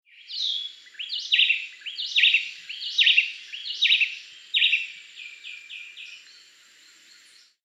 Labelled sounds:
Riverside Wren (Cantorchilus semibadius)
- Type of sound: song
- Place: Esquinas lodge, Piedras Blancas NP, Puntarenas, Costa Rica
- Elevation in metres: 100
- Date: 2010-03-20 11:30
- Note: (Background: White-winged Becard)